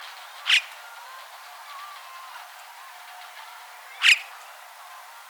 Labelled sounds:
Alpine Chough (Pyrrhocorax graculus)
- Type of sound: call
- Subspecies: graculus
- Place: Nebelhorn, Oberallgäu (near Oberstdorf), Schwaben, Bayern, Germany
- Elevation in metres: 1900
- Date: 2016-05-17 16:00